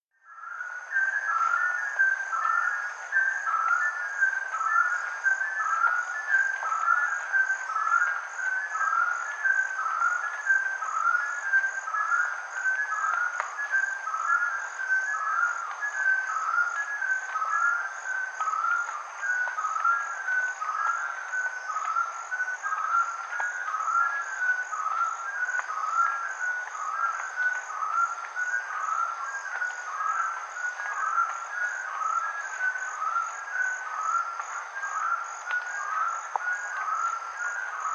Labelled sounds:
Chestnut-headed Crake (Rufirallus castaneiceps)
- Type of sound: song
- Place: Amazon Manu Lodge, Madre de Dios, Peru
- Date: 2009-07-23 14:00
- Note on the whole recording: ID certainty 100%. (Archiv. tape 544 side A track 10 seq. A)